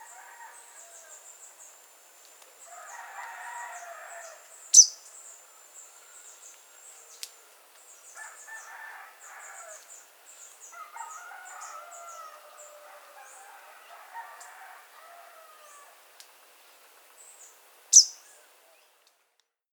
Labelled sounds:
Chestnut-capped Warbler (Basileuterus delattrii)
- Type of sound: call